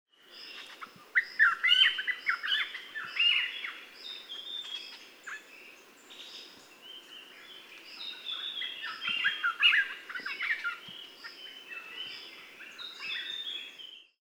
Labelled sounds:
Black-browed Greenbul (Arizelocichla fusciceps)
- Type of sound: song
- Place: Manyenjere forest, Nyika NP, Zambia
- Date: 2017-12-10 06:00